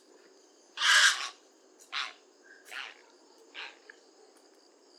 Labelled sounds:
Grey Heron (Ardea cinerea)
- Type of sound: alarm call, flight call
- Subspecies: jouyi
- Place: Mai Po Nature Reserve, New Territories, Hong Kong, China
- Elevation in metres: 5
- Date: 2019-11-18 18:00